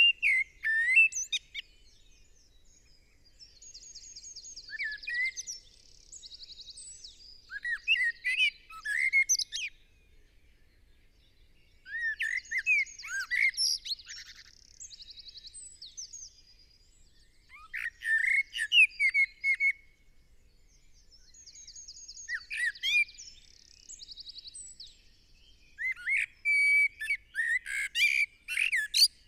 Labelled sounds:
Common Blackbird (Turdus merula)
- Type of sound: song